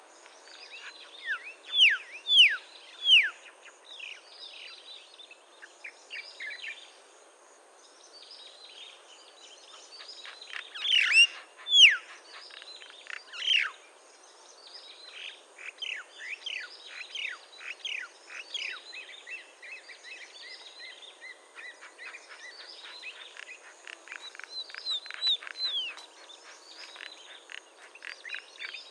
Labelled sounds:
Crested Myna (Acridotheres cristatellus)
- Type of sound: call
- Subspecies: cristatellus
- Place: Mai Po Nature Reserve, New Territories, Hong Kong, China
- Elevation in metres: 5
- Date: 2020-03-26 09:00